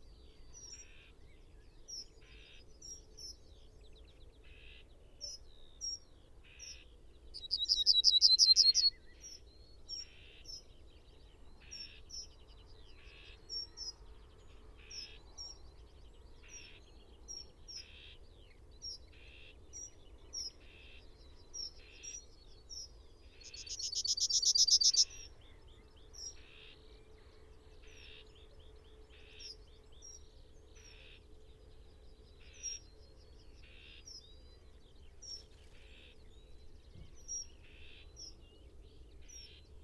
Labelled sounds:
Yellowhammer (Emberiza citrinella)
- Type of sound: song